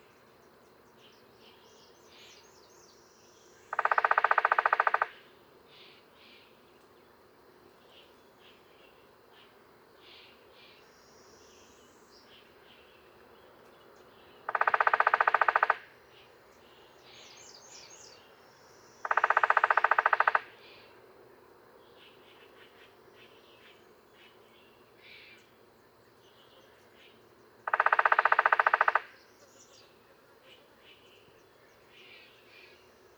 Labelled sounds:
Downy Woodpecker (Dryobates pubescens)
- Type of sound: drumming